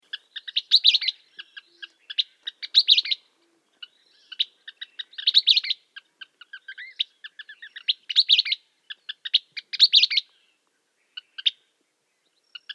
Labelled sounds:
Western Kingbird (Tyrannus verticalis)
- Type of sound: dawn song
- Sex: male
- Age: adult
- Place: Carlisle Canyon, Grant County, New Mexico, United States
- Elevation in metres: 1400
- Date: 2019-06-01 05:26
- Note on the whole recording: singing from an isolated, large juniper near the main riparian nesting area; 'No 2' as in different from the one recorded earlier (XC628579), which is faintly audible in the background